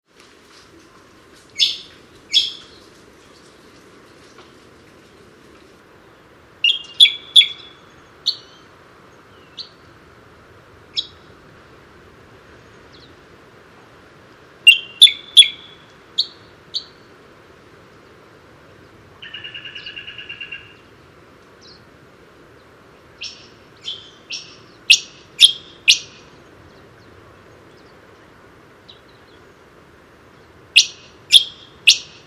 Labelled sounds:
Grey-eared Honeyeater (Lichmera incana)
- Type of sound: call, song
- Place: Lifou, New Caledonia, France
- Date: 2009-06-28